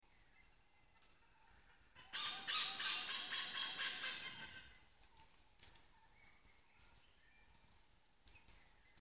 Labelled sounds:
Malabar Pied Hornbill (Anthracoceros coronatus)
- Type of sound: call
- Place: Supkhar reserve forest, Balaghat, Madhya Pradesh, India
- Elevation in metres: 750
- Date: 2015-02-25 07:30
- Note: saw 8 birds flying around